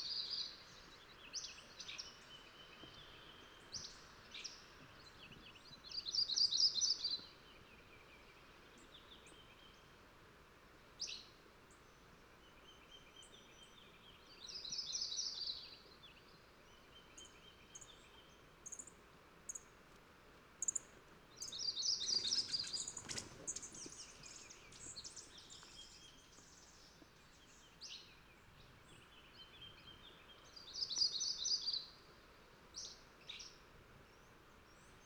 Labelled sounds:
Hammond's Flycatcher (Empidonax hammondii)
- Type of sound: song